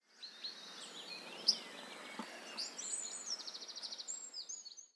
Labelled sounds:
White-throated Dipper (Cinclus cinclus)
- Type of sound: call
- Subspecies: hibernicus
- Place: Maganey, Kildare, Ireland
- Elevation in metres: 50
- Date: 2017-05-20 09:30
- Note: Brief single call as bird flew down river, c 100 metres from nest